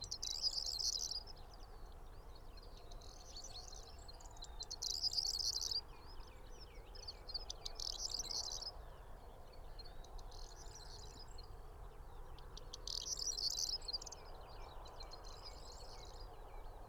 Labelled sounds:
Corn Bunting (Emberiza calandra)
- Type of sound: song